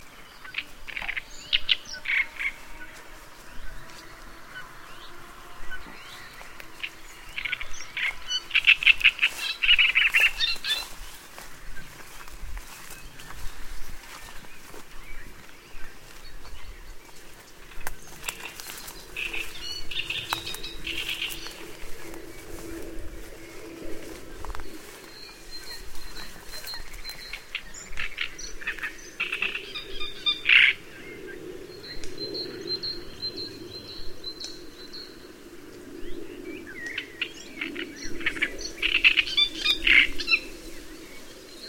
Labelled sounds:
Great Reed Warbler (Acrocephalus arundinaceus)
- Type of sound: song
- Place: Dombes swamp, France
- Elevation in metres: 280
- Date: 2012-05-01 16:10